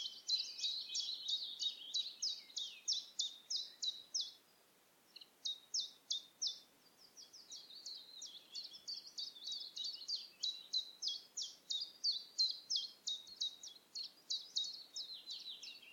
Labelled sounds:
Common Chiffchaff (Phylloscopus collybita)
- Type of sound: song